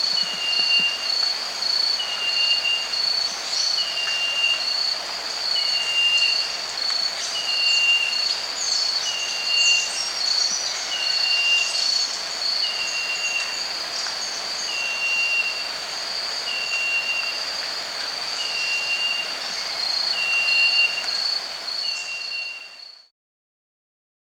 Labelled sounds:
Black-headed Tailorbird (Orthotomus nigriceps)
- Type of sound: song
- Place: Valencia, Mindanao, Philippines